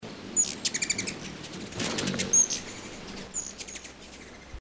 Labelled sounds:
Black-chinned Hummingbird (Archilochus alexandri)
- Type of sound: call
- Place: Portal, Arizona, United States
- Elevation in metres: 1400
- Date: 2012-09-03 13:04
- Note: one typical chase/interaction call at a feeder, a couple of shorter ones